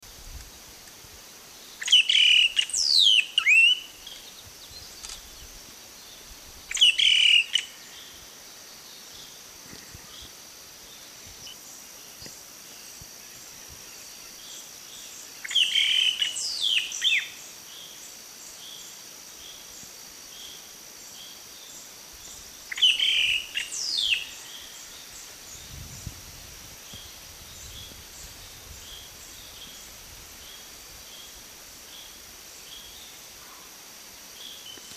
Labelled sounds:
Yellow-rumped Marshbird (Pseudoleistes guirahuro)
- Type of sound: song
- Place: Minas Gerais, Brazil
- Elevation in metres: 750
- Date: 2013-03-30 10:30